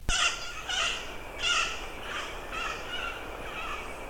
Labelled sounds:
White-capped Parrot (Pionus seniloides)
- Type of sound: flight call
- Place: Pico Humboldt trail, Merida, Venezuela
- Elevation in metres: 2000
- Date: 1997-04-19 09:00
- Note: ID certainty 100%. (Archiv. tape 59 side A track 28 seq. A)